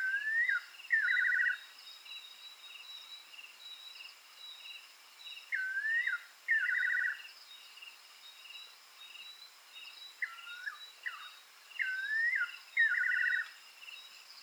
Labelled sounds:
Black-shouldered Nightjar (Caprimulgus nigriscapularis)
- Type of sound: song